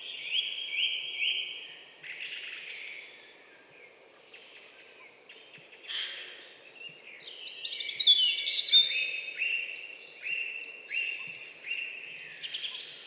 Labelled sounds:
Eurasian Jay (Garrulus glandarius)